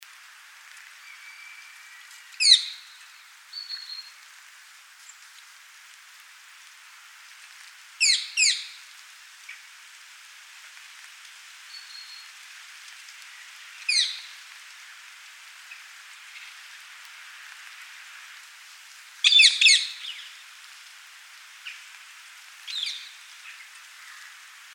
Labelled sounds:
Rose-ringed Parakeet (Psittacula krameri)
- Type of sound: call
- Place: Nysa, opolskie, Poland
- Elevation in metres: 190
- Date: 2020-01-04 14:00
- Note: first breeding place in Poland